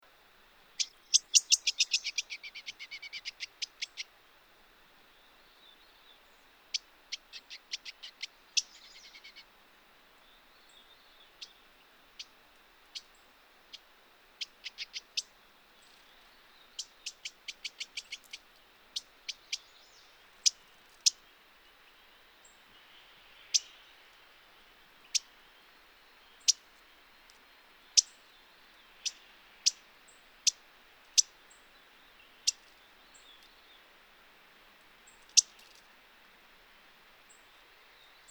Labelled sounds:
Mourning Warbler (Geothlypis philadelphia)
- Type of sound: call
- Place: Cramer Road, Lake Co., Minnesota, United States
- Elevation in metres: 420
- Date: 2012-06-05 19:50
- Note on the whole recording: response to playback; agitated calls from a male bird low in an alder swale